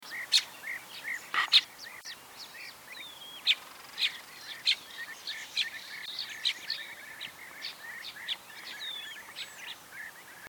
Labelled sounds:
Red-headed Finch (Amadina erythrocephala)
- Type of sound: call
- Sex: male
- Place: Polokwane Game Reserve, Polokwane, Limpopo, South Africa
- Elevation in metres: 1300
- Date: 2019-10-30 06:58